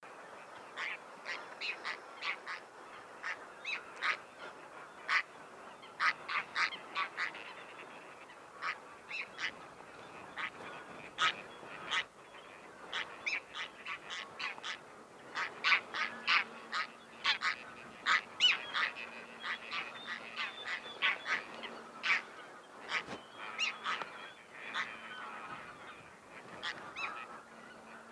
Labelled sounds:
Greylag Goose (Anser anser)
- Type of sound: call
- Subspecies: anser
- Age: adult
- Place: Montfoort, Montfoort, Utrecht, Netherlands
- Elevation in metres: 0
- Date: 2020-02-08 10:12
- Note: A calling male and female on a potential nesting site